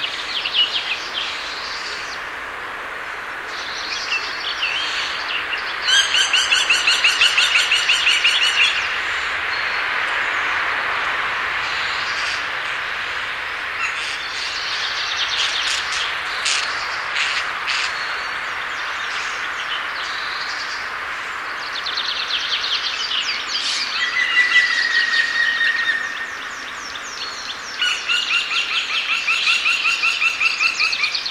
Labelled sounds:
Black Woodpecker (Dryocopus martius)
- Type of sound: song